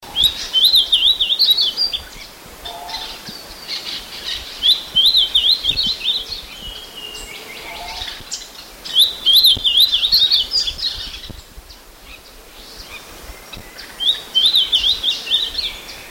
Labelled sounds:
Blue Bunting (Cyanocompsa parellina)
- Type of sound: song
- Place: El Rosario, Chinandega, Nicaragua
- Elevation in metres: 70
- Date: 2016-03-09 10:00